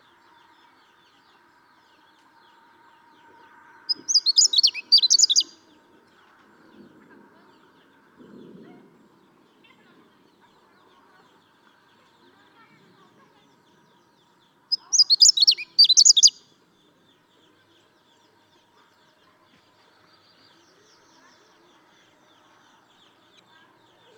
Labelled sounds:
Souimanga Sunbird (Cinnyris sovimanga)
- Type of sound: song